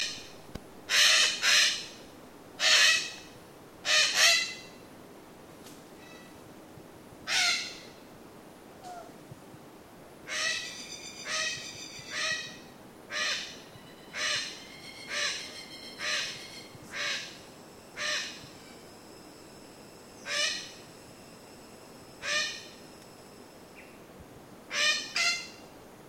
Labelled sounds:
Crimson Shining Parrot (Prosopeia splendens)
- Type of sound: call
- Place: Vunisea Airstrip, Kadavu, Fiji
- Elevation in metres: 50
- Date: 2011-04-13